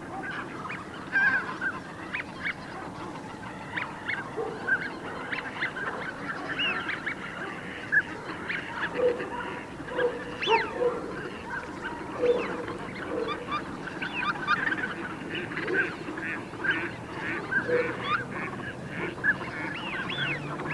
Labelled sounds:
Northern Pintail (Anas acuta)